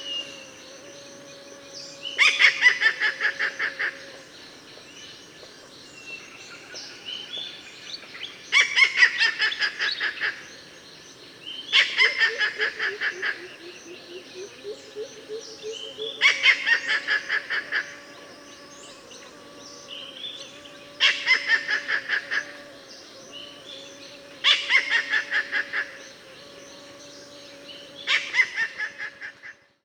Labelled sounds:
Oriental Pied Hornbill (Anthracoceros albirostris)
- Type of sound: call